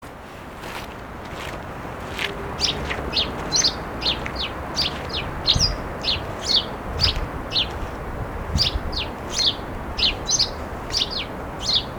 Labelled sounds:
House Sparrow (Passer domesticus)
- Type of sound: song
- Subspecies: domesticus
- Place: Cheboksary, gorod Cheboksary, Chuvashia, Russian Federation
- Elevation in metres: 150
- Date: 2016-04-09 11:00